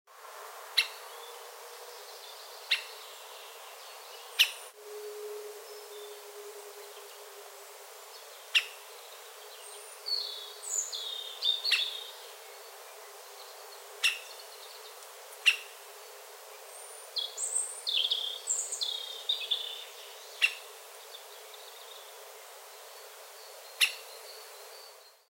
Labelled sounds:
Syrian Woodpecker (Dendrocopos syriacus)
- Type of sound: call
- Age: adult
- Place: Primorski (near Varna), Varna Municipality, Varna, Bulgaria
- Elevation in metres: 160
- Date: 2016-05-13 15:00